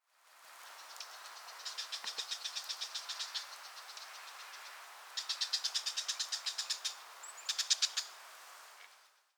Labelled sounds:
Brown Shrike (Lanius cristatus)
- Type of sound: alarm call
- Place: Tianjin, Tianjin Shi, China
- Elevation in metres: 10
- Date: 2018-05-14 11:30